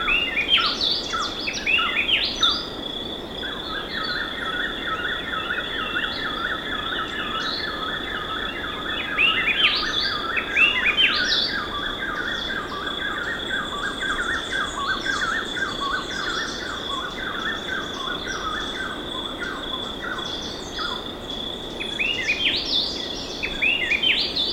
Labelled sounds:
Chestnut Wood Quail (Odontophorus hyperythrus)
- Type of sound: song